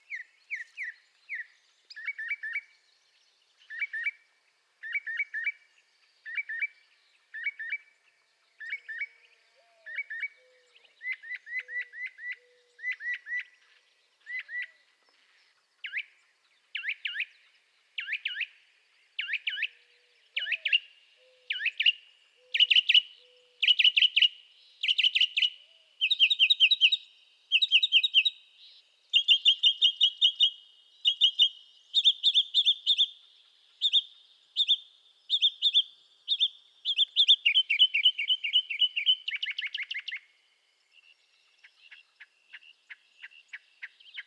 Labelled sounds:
Northern Mockingbird (Mimus polyglottos)